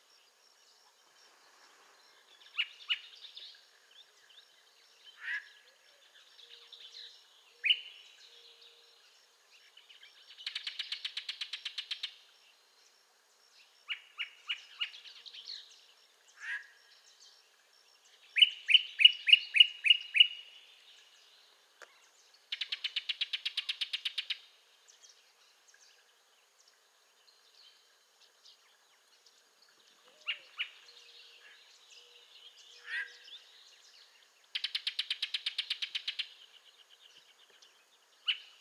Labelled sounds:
Yellow-breasted Chat (Icteria virens)
- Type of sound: song